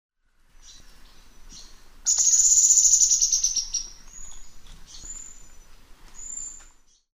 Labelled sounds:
Plain Xenops (Xenops minutus)
- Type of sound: song
- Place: PN Tikal, Petén, Guatemala
- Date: 2024-02-19 16:00